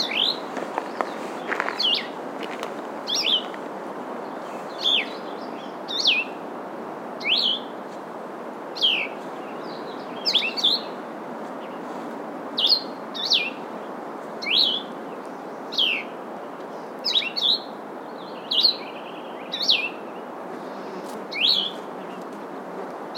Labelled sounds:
Cassin's Vireo (Vireo cassinii)
- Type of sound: song